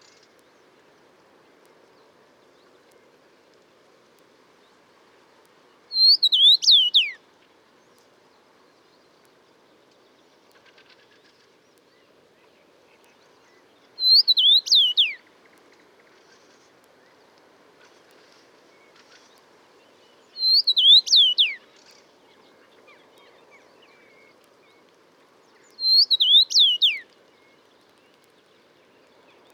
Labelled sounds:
Common Rosefinch (Carpodacus erythrinus)
- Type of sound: song